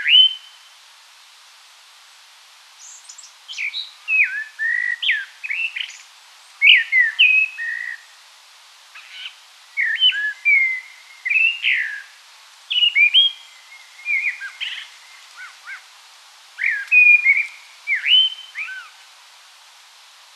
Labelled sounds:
Chinese Thrush (Turdus mupinensis)
- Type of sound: song